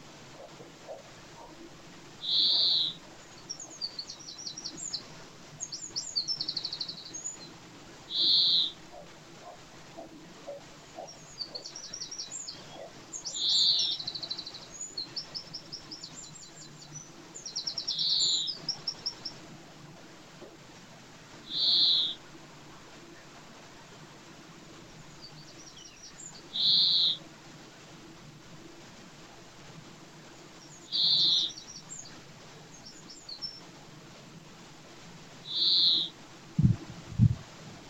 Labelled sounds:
European Greenfinch (Chloris chloris)
- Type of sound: song